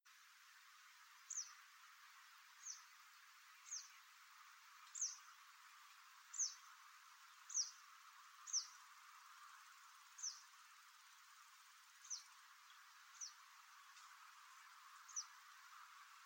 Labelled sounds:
Western Yellow Wagtail (Motacilla flava)
- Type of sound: flight call
- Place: Kupina, Općina Oprisavci, Brodsko-posavska županija, Croatia
- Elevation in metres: 80
- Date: 2021-08-12 10:00